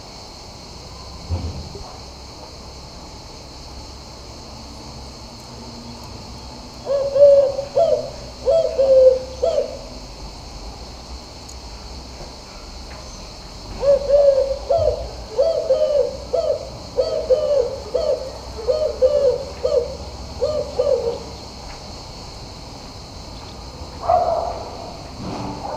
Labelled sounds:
Eurasian Collared Dove (Streptopelia decaocto)
- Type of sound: song